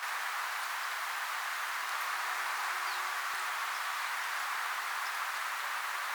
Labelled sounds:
Ortolan Bunting (Emberiza hortulana)
- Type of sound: flight call, nocturnal flight call
- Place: Ida Gerhard, Netherlands
- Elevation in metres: 10
- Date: 2021-09-29 22:21